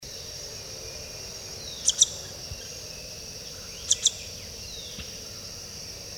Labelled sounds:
Scimitar-billed Woodcreeper (Drymornis bridgesii)
- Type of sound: call
- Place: Córdoba: Embalse, Argentina
- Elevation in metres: 537
- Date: 2015-02-02 07:00
- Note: Park with exotic trees (eucalyptus, conifers)